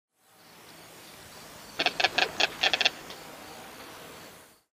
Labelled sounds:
Crested Caracara (Caracara plancus)
- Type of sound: call
- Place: River Lakes Conservation Area near Viera, Brevard Co, Florida, United States
- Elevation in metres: 0
- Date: 2017-07-06 09:48